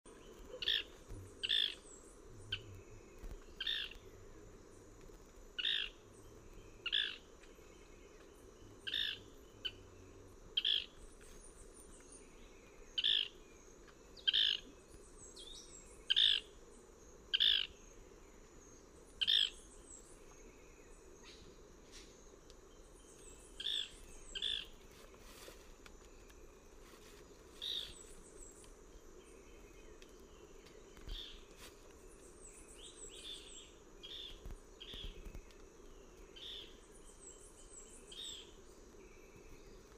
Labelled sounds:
Dusky Antbird (Cercomacroides tyrannina)
- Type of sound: song
- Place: El canon del Rio Claro, Antioquia, Colombia
- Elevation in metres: 300
- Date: 2012-09-07 06:08